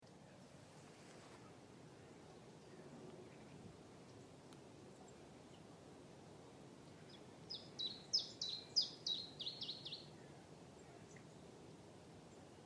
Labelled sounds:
Common Chiffchaff (Phylloscopus collybita)
- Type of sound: song
- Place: North Lincolnshire, England, United Kingdom
- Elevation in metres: 0
- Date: 2014-04-04 11:00
- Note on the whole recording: A presumed Common Chiffchaff but with an odd song phrase; this was constantly repeated and it never did the usual song without the terminal flourish; the bird's plumage looked rather standard for Common Chiffchaff but with some yellow tone to the undertail coverts